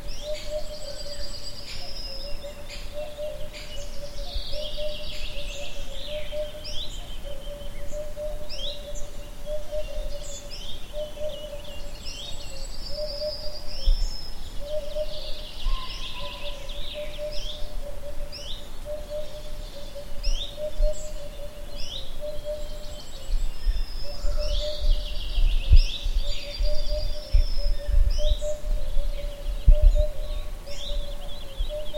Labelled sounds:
Eurasian Hoopoe (Upupa epops)